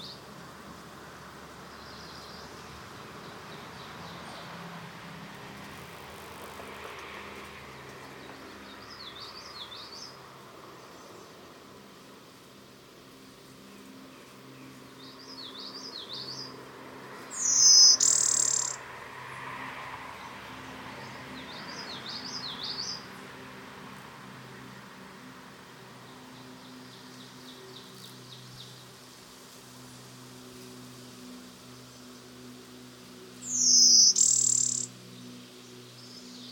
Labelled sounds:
Blue-winged Warbler (Vermivora cyanoptera)
- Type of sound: song